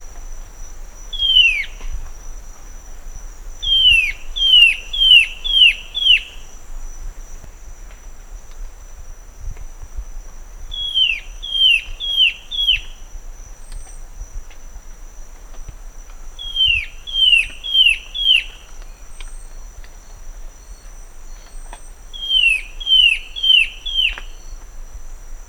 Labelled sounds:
Slate-colored Antbird (Myrmelastes schistaceus)
- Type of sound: song
- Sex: male
- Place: Tipishca, Sucumbios, Ecuador
- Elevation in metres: 280
- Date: 2014-06-15 08:30
- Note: Male in understory at close range